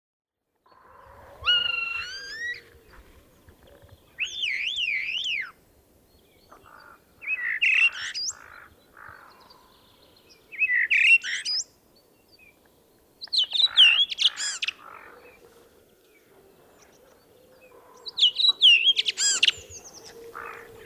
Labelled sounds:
Common Starling (Sturnus vulgaris)
- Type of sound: song
- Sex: male
- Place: Helgøya, Ringsaker, Hedmark, Norway
- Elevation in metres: 280
- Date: 2017-03-26 09:25
- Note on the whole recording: A single starling and his mimicry